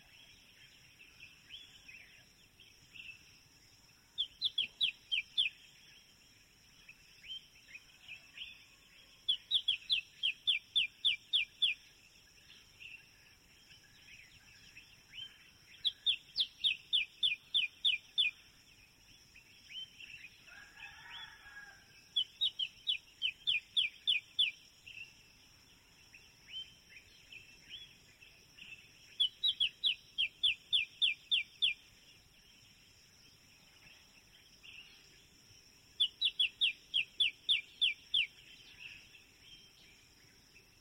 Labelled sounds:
Splendid Sunbird (Cinnyris coccinigastrus)
- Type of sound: song